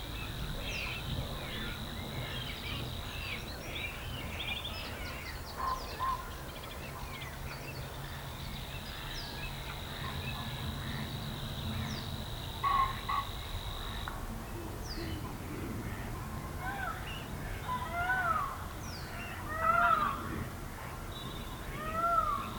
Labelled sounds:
Savi's Warbler (Locustella luscinioides)
- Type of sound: song